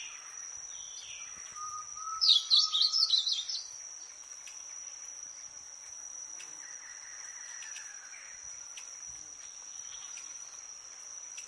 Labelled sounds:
Blackish-blue Seedeater (Amaurospiza moesta)
- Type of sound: song